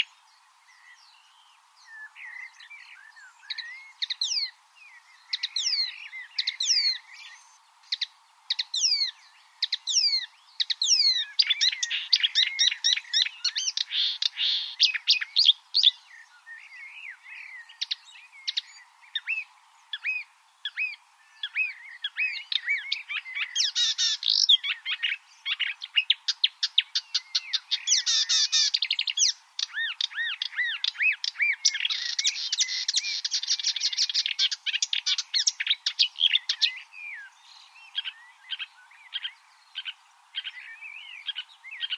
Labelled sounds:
Marsh Warbler (Acrocephalus palustris)
- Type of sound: song